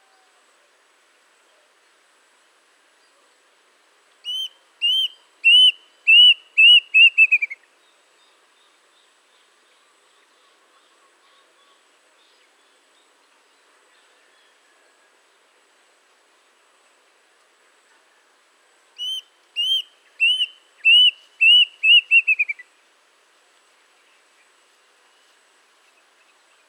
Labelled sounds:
Plaintive Cuckoo (Cacomantis merulinus)
- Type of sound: song